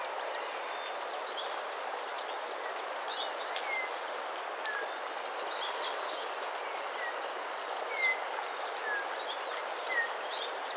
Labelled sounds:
Scrub Tanager (Stilpnia vitriolina)
- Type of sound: call
- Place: Ukuku Rural Lodge, Juntas, Ibague, Tolima, Colombia @ (4.5585, -75.3275), Colombia
- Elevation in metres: 1900
- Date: 2020-07-13 09:00